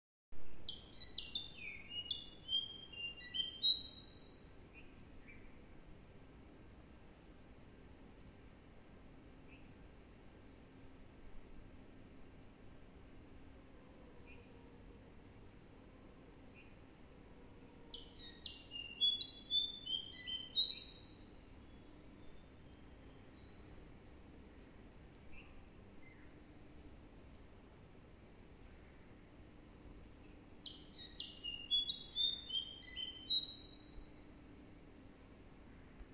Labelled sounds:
White-spotted Fantail (Rhipidura albogularis)
- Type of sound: song, subsong
- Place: Pimpri-Chinchwad, Pune, Maharashtra, India
- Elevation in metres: 550
- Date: 2020-06-11 04:30
- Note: Just woke up early morning today to this bird call. It was 4:30 in the morning. It cold around 22-23 degree during this early monsoon season in Pune. There was approx 3 birds, responding to each others calls staying at a distance of approx 100-200 meters. I couldn't see any of them, but recorded one of their sound. In this clip, the bird sings for 3 times, approx 4 syllables in lower pitch and 4 syllables in higher pitch, both completed within 3-4 seconds. Then a stop of approx 7-10 seconds, then again continue. Update 24.06.2020 Mr. Rajgopal Patil today identified this bird song as of White-Spotted Fantail. Originally it was uploaded in Mystery recording. Thank you Mr. Patil for your apt identification of the bird. :)